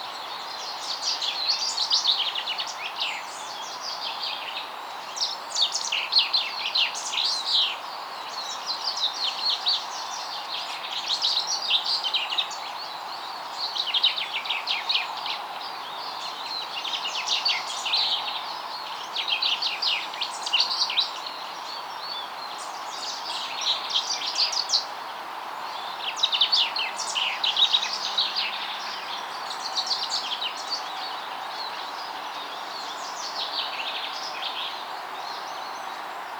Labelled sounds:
Common Chaffinch (Fringilla coelebs)